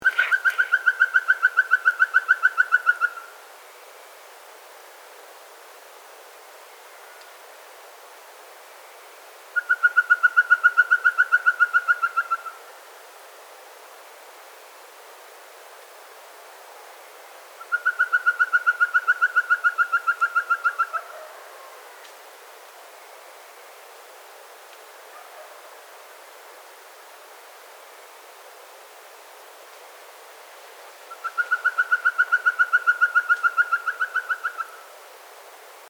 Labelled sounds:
Pacific Pygmy Owl (Glaucidium peruanum)
- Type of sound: song
- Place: Jorupe reserve, east of Macará, Loja, Ecuador
- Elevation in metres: 600
- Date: 2007-12-18 05:30